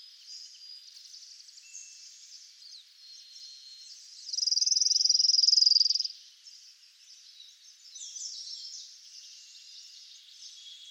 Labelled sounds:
Orange-crowned Warbler (Leiothlypis celata)
- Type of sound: song